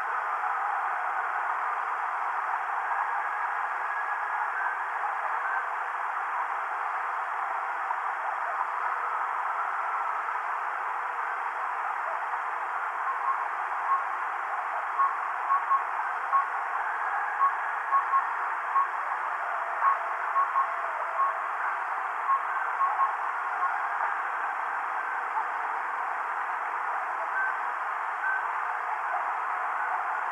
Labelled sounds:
Collared Owlet (Taenioptynx brodiei)
- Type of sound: song